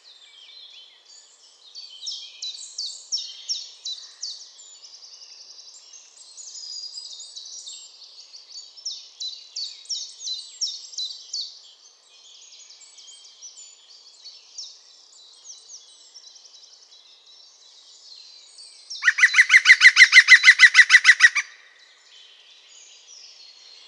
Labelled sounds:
European Green Woodpecker (Picus viridis)
- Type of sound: song